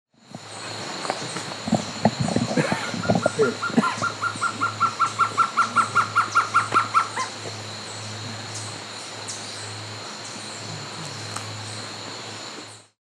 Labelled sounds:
Guianan Trogon (Trogon violaceus)
- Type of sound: song
- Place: Asa Wright Nature Centre, Trinidad & Tobago
- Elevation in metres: 280
- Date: 2019-02-18 16:30
- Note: Song from male perched about 6m up in exotic bamboo stand amid disturbed secondary woodland